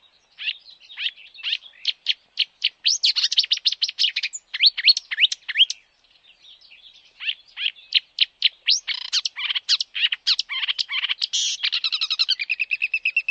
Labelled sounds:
Marsh Warbler (Acrocephalus palustris)